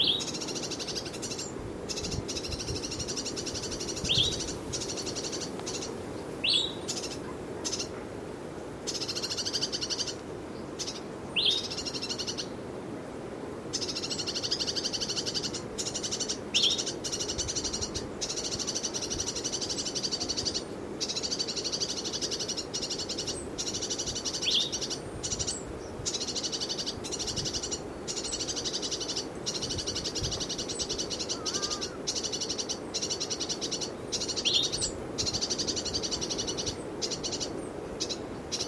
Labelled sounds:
Grey Sunbird (Cyanomitra veroxii)
- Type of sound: alarm call
- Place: Nahoon Nature Reserve, South Africa
- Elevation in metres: 10
- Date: 2015-06-02 09:30
- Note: Alarm call given from the canopy of forest